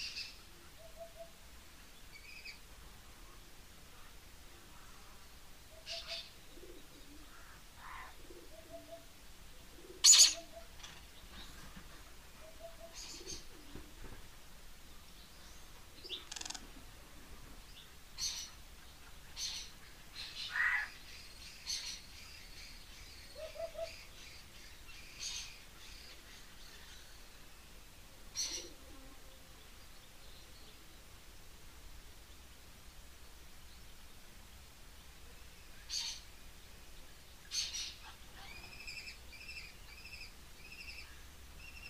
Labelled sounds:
Lesser Kestrel (Falco naumanni)